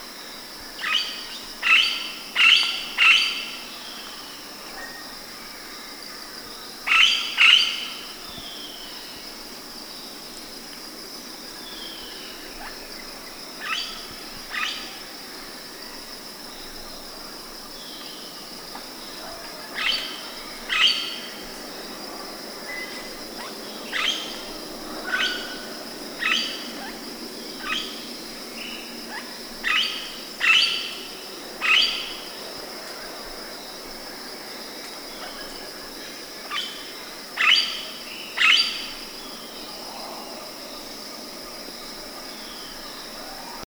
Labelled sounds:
Blue-headed Parrot (Pionus menstruus)
- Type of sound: canto